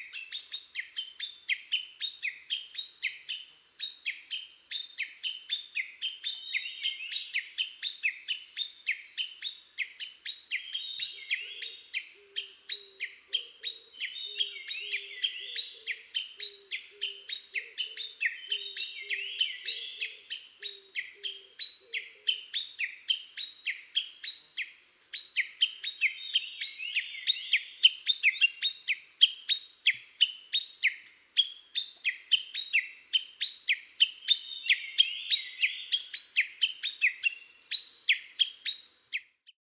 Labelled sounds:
Japanese Bush Warbler (Horornis diphone)
- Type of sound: song